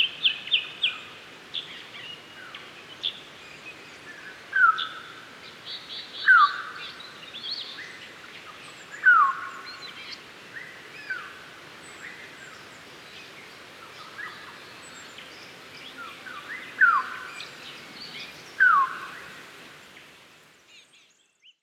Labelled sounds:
Silver-crowned Friarbird (Philemon argenticeps)
- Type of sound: call